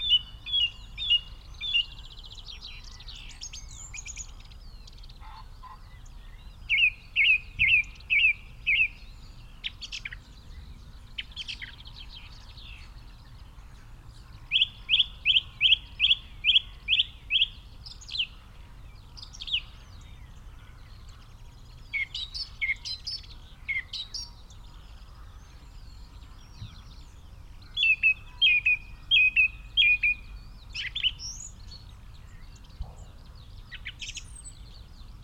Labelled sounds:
Song Thrush (Turdus philomelos)
- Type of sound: song